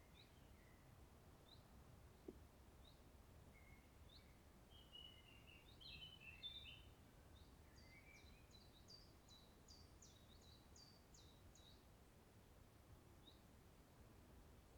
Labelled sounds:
Common Chiffchaff (Phylloscopus collybita)